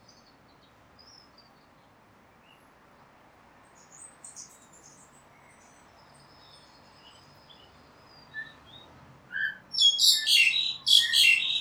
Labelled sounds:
Black-collared Starling (Gracupica nigricollis)
- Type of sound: song